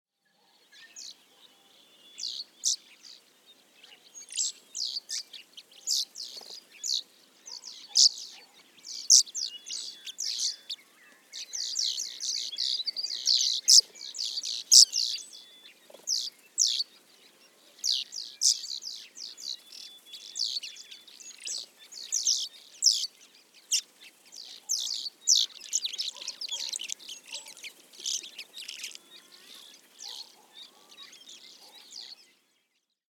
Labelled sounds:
Fairy Martin (Petrochelidon ariel)
- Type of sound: call
- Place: White Cliffs, Central Darling Shire Council, New South Wales, Australia
- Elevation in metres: 160
- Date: 2020-08-25 07:30